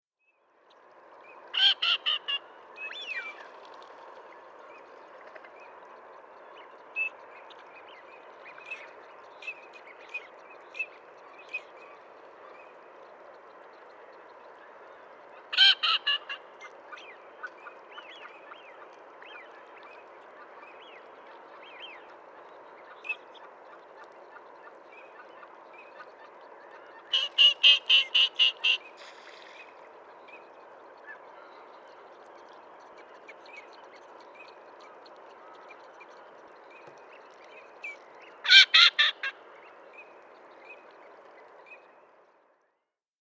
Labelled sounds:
Eurasian Teal (Anas crecca)
- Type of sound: call
- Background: (Achtergrond: Smient)
- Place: Uitkerkse polders, West-Vlaanderen, Belgium
- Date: 2008-11-20